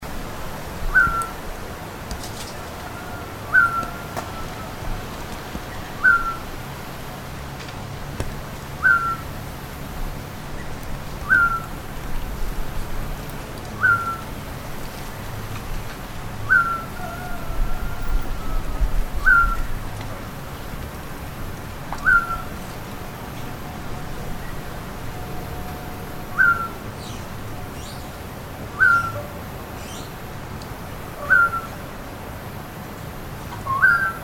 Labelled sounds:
Niceforo's Wren (Thryophilus nicefori)
- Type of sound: song
- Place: Colombia Soata (Reserva de Aves para Amazilia castaneiventris y Macroagelaius), Colombia
- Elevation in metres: 1800
- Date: 2006-01-20 06:30